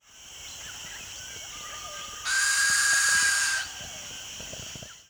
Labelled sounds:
Yellow-throated Woodpecker (Piculus flavigula)
- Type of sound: call
- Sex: male
- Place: ZF2 km 34, 80km north of Manaus, Brazil
- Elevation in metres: 110
- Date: 2019-04-03 09:40
- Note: Terra firme. Canopy, around the ZF 2- tower